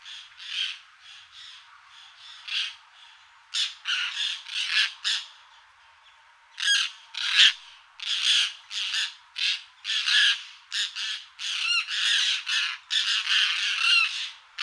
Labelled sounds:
Roseate Tern (Sterna dougallii)
- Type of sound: flight call